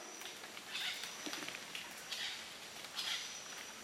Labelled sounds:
Chestnut Woodpecker (Celeus elegans)
- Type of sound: flight call
- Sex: male
- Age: adult
- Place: Sinop, Cascalheiras - Mato Grosso, Brazil
- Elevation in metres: 340
- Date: 2023-02-18 7:53
- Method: in the hand